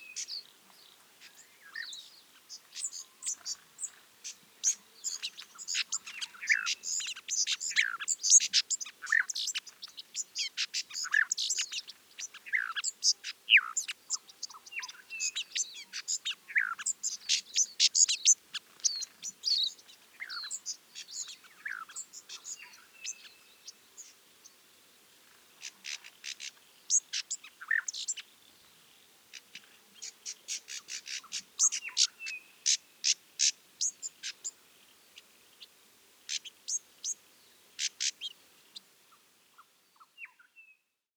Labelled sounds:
Brown Thornbill (Acanthiza pusilla)
- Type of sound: call